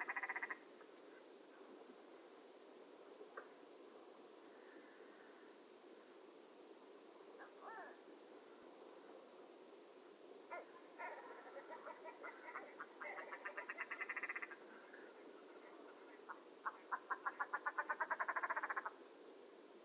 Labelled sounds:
Willow Ptarmigan (Lagopus lagopus)